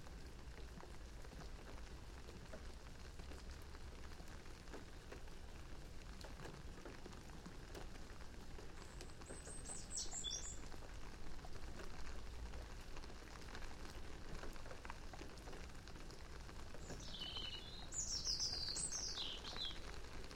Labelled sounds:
European Robin (Erithacus rubecula)
- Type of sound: song